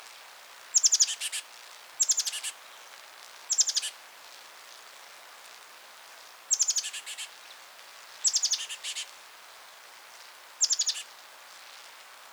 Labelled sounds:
Juniper Titmouse (Baeolophus ridgwayi)
- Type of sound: call
- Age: adult
- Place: Mount Byrant, Klamath County, Oregon, United States
- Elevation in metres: 1500
- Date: 2022-06-04 14:41